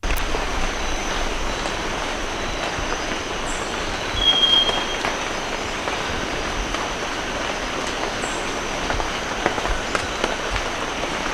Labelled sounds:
Southern Nightingale-Wren (Microcerculus marginatus)
- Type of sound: song
- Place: Bilsa Research Station, Ecuador
- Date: 2002-10-10 07:15
- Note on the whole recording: Perch height ? m. Distance to mike: 70+ m. first five notes missed off series of single notes. Habitat: Evergreen foothill forest. Ref: EC05B220